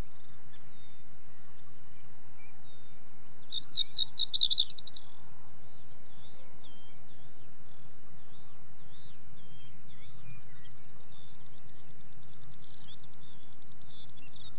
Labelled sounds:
Common Reed Bunting (Emberiza schoeniclus)
- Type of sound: song